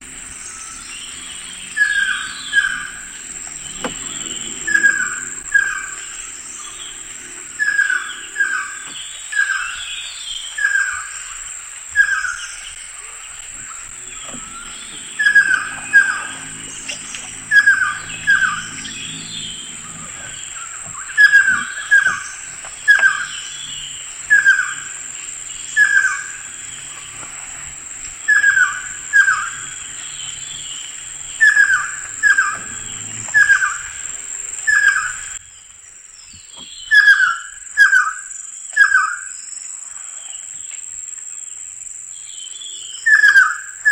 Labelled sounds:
Ruddy Kingfisher (Halcyon coromanda)
- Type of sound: call, song
- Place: Menanggol tributary, Lower Kinabatangan River, Sabah, Borneo, Malaysia
- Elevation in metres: 10
- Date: 2015-01-11 08:30